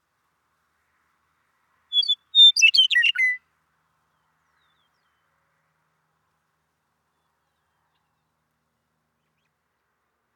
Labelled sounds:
Western Meadowlark (Sturnella neglecta)
- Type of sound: song